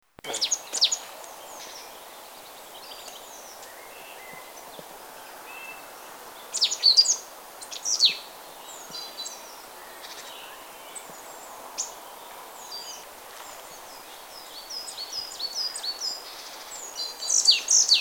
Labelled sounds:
Marsh Tit (Poecile palustris)
- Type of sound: call
- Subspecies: palustris
- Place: Ranmore Common, Dorking, Surrey, United Kingdom
- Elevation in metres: 200